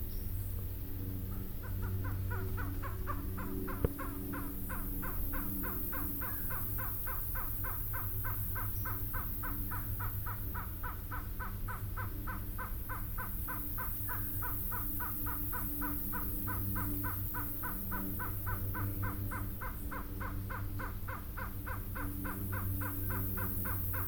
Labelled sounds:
Slaty-tailed Trogon (Trogon massena)
- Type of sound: song
- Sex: male
- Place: Fort Kobbe, Panamá, Panama
- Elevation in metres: 20
- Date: 2017-03-14 10:13